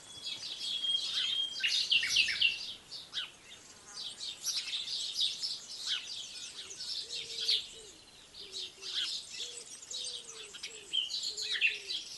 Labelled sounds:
House Sparrow (Passer domesticus)